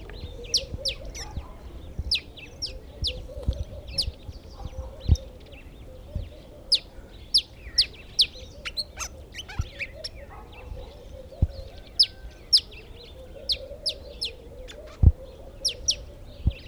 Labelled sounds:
Malachite Sunbird (Nectarinia famosa)
- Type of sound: call
- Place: Fleurdal, Bloemfontein, Free State, South Africa
- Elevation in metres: 1400
- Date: 2023-08-27 17:30